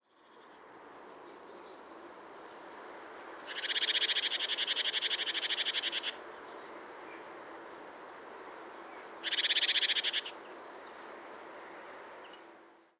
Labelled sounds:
Great Tit (Parus major)
- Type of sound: call
- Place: Arrondissement Turnhout (near Geel), Antwerpen, Vlaams Gewest, Belgium
- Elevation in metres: 20
- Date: 2021-11-18 09:10